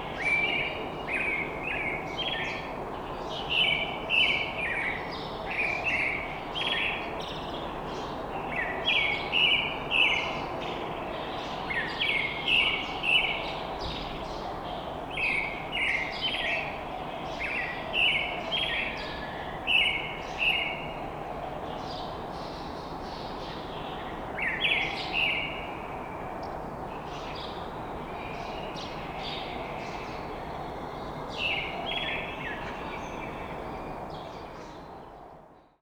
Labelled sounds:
Pale Thrush (Turdus pallidus)